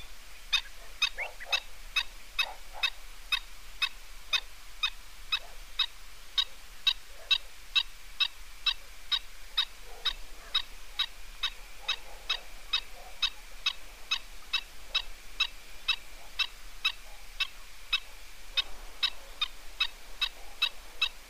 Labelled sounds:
Black-winged Stilt (Himantopus himantopus)
- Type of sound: call